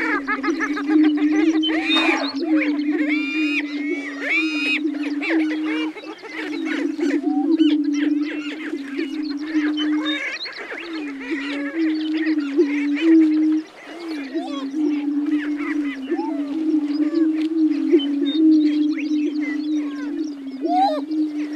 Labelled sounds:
Greater Prairie Chicken (Tympanuchus cupido)
- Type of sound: song